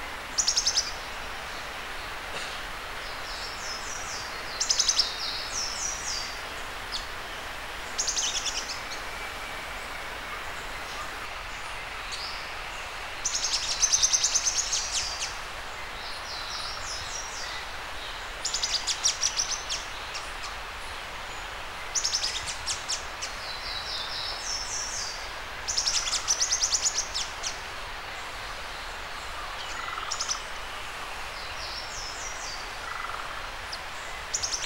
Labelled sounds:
Bay-ringed Tyrannulet (Phylloscartes sylviolus)
- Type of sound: song